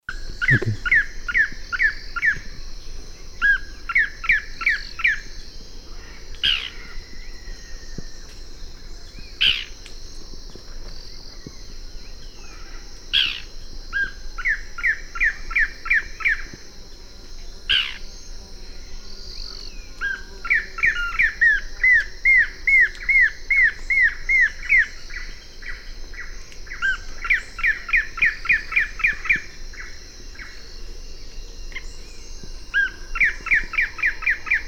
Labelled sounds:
Blackish Antbird (Cercomacroides nigrescens)
- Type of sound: song
- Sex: female, male
- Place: Serra dos Carajás. Grota Funda road, Brazil
- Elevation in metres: 240
- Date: 2005-10-28 07:00
- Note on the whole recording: terra firme forest - low down in dense undergrowth